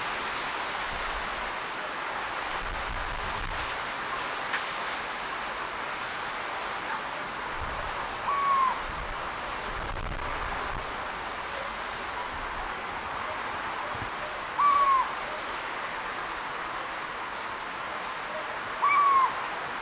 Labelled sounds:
Little Owl (Athene noctua)
- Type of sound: song